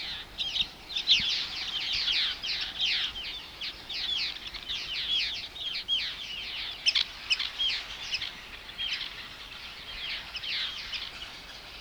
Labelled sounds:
South African Cliff Swallow (Petrochelidon spilodera)
- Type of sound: call